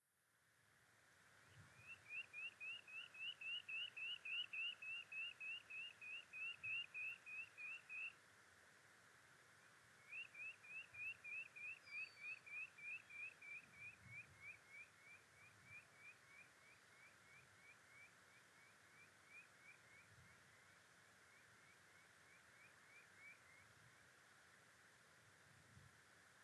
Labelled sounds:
Surfbird (Calidris virgata)
- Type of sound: call
- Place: Yukon, Unorganized (near Pelly Crossing), Yukon, Yukon Territory, Canada
- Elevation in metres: 1500
- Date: 2017-06-14 03:00
- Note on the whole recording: Surfbird calls at 0:01 and around 1:14